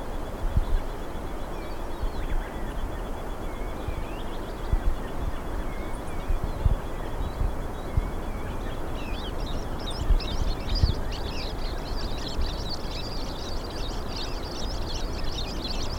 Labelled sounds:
White-collared Swift (Streptoprocne zonaris)